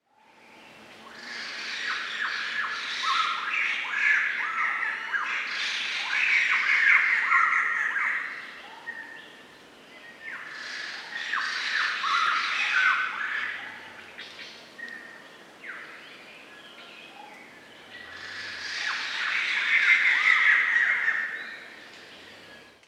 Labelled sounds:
White-crested Laughingthrush (Garrulax leucolophus)
- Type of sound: call, song
- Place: Huai Kha Khaeng Wildlife Sanctuary, Mae Poen District, Nakhon Sawan, Thailand
- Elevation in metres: 220
- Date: 2014-07-23 09:00